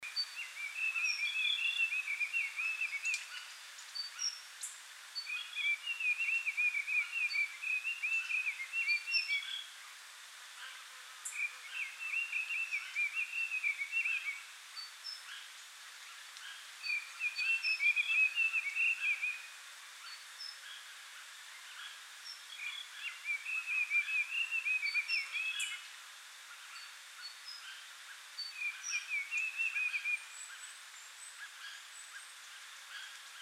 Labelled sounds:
Blue-fronted Blue Flycatcher (Cyornis hoevelli)
- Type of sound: song
- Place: Wolo, Kolaka Regency, South East Sulawesi, Indonesia
- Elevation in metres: 1890
- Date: 2018-09-20 08:39